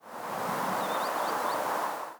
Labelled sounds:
Green Sandpiper (Tringa ochropus)
- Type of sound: nocturnal flight call
- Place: Monument A Georges Brugmann (near Jette), Bruxelles, Belgium
- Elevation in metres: 40
- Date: 2021-08-23 23:12
- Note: nocmig/NFC recording Editing: amplify +25 db, hi-pass <1kHz -6db